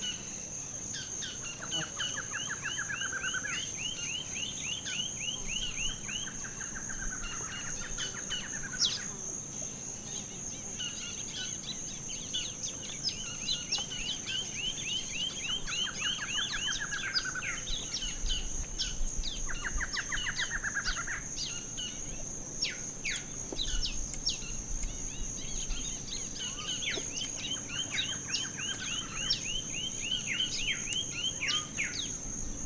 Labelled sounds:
Grey-chested Greenlet (Hylophilus semicinereus)
- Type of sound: song
- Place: Laguna Tarapoto, Puerto Nariño, Amazonas, Colombia
- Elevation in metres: 80
- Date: 2019-01-22 07:30